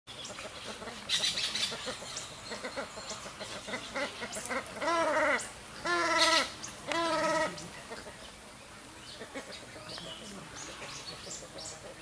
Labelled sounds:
Orinoco Goose (Neochen jubata)
- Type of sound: alarm call
- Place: Cartagena, Bolívar, Colombia
- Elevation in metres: 2